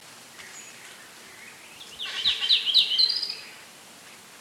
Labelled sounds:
Golden Vireo (Vireo hypochryseus)
- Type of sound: song
- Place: Barranca el Choncho, Jalisco 200 -, Mexico
- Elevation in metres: 350
- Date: 2002-03-29 10:00